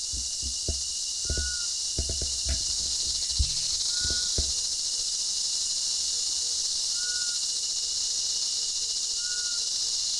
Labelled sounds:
White-tailed Alethe (Alethe diademata)
- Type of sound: song
- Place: Kakum NP, Ghana
- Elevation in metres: 140
- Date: 2001-01-17 17:30
- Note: No modification. Along a trail within Kakum NP, within about a kilometre from the entrance, in rain forest. ID based on similar sound recordings on Xenocanto